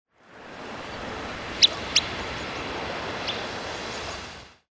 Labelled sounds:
Sanderling (Calidris alba)
- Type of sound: flight call
- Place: Coronado beach, San Diego County, California, United States
- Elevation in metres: 0
- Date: 2018-11-14 07:45